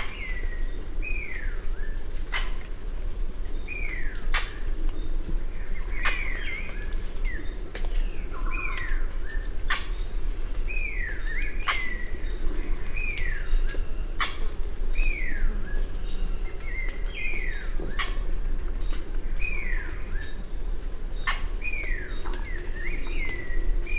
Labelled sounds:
Peruvian Recurvebill (Syndactyla ucayalae)
- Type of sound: call